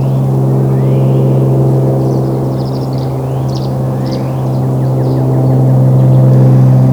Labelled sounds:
Tree Swallow (Tachycineta bicolor)
- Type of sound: song
- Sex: female, male
- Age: adult
- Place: Sainte-Dorothée Woods (near Laval), Laval, Québec, Canada
- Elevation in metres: 40
- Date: 2024-04-17 08:00
- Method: in the hand